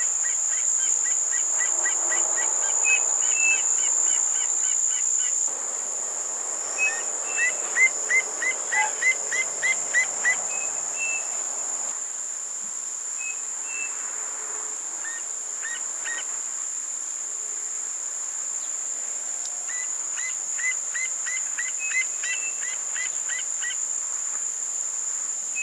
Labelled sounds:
Campo Flicker (Colaptes campestris)
- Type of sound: song